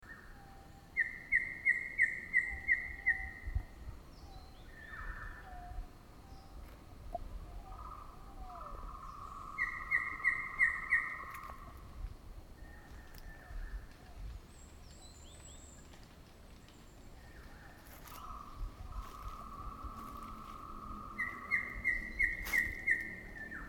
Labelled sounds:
Greater Racket-tailed Drongo (Dicrurus paradiseus)
- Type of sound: song
- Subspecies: formosus
- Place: Bali Botanical Gardens, Candikuning, Bali, Indonesia
- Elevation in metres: 1300
- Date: 2015-09-28 09:00
- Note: in tropical forest, at medium level of high trees